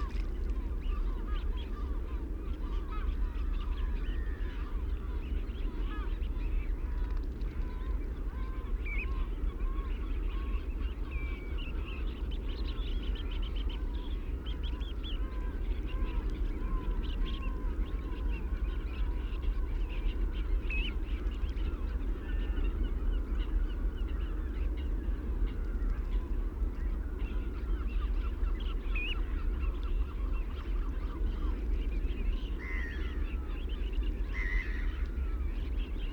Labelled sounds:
Black-headed Gull (Chroicocephalus ridibundus)